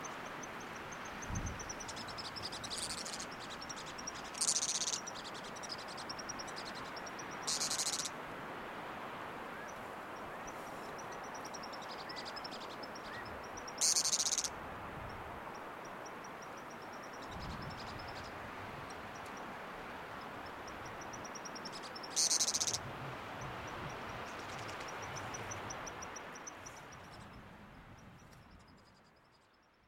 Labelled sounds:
Plain-mantled Tit-Spinetail (Leptasthenura aegithaloides)
- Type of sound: call
- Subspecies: pallida
- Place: Estancia Nahuel Huapi, Bariloche, Río Negro, Argentina
- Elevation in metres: 950
- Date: 2017-11-03 14:00
- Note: Calling from the top of a shrub